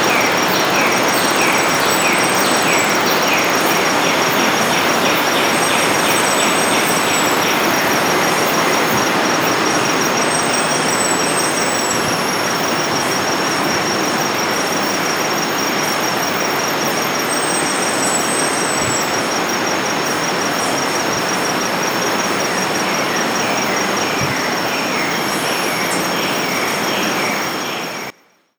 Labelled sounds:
Fiery-throated Fruiteater (Pipreola chlorolepidota)
- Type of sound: song